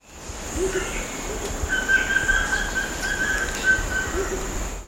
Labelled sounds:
Amazonian Motmot (Momotus momota)
- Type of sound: song
- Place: Rio Grande forest reserve, Bolívar, Venezuela
- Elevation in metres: 160
- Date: 2015-02-03 00:00